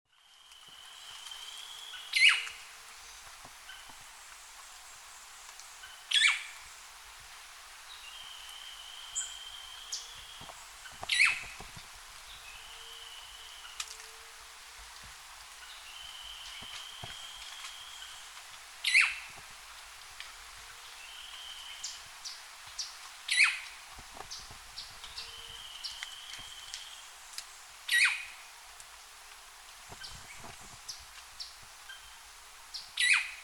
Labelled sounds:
Ivory-billed Woodcreeper (Xiphorhynchus flavigaster)
- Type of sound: call
- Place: Parque Deininger, La Libertad, El Salvador
- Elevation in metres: 130
- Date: 2015-01-17 11:00